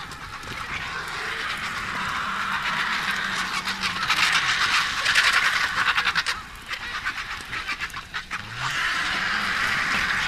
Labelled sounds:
Griffon Vulture (Gyps fulvus)
- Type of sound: call